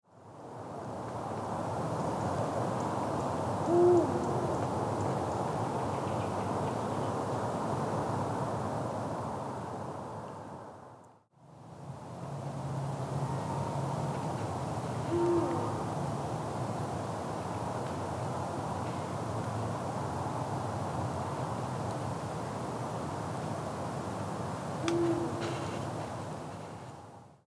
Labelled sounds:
Eurasian Eagle-Owl (Bubo bubo)
- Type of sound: song
- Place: Naturpark Stromberg-Heuchelberg, Baden-Württemberg, Germany
- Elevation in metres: 420
- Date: 2015-01-17
- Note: Constantly moving through its territory, singing here and there. These three strophes are all I could get. Two different perches. Late dusk in mixed forest. Not exact location due to conservation